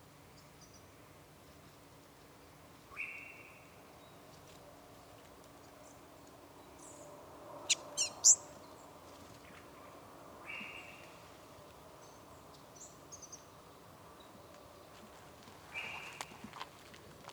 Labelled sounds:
Tasmanian Thornbill (Acanthiza ewingii)
- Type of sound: call